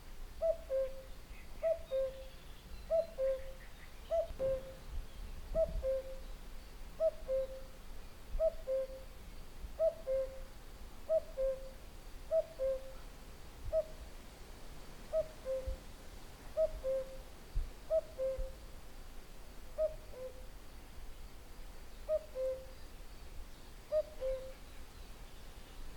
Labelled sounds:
Common Cuckoo (Cuculus canorus)
- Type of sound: song